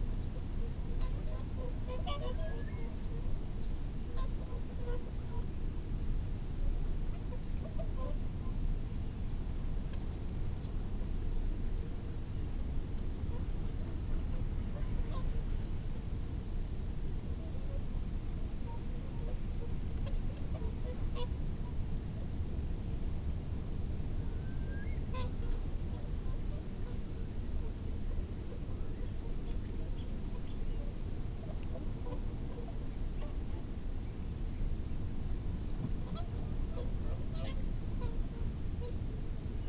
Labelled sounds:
Whooper Swan (Cygnus cygnus)